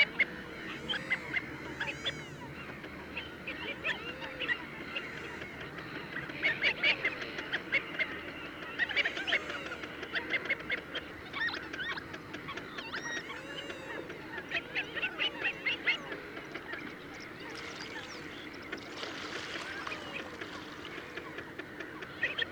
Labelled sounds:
Common Pochard (Aythya ferina)
- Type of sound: display